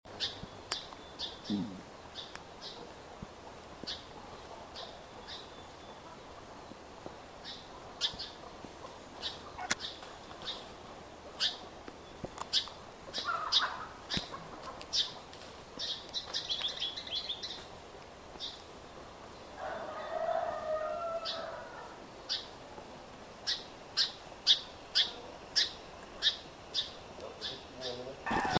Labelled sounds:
Vanikoro Flycatcher (Myiagra vanikorensis)
- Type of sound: alarm call, call
- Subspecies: rufiventris
- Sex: female, male
- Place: Bobby's Farm, Nabogiono, Waiyevo, Taveuni, Fiji
- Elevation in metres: 30
- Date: 2013-09-17 15:00
- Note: 3 or 4 birds calling and flying about in secondary growth, both males and females involved